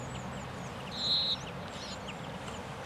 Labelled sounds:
Brambling (Fringilla montifringilla)
- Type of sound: flight call
- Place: Carolles, Manche, Normandie, France
- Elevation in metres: 40
- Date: 2021-10-26 11:30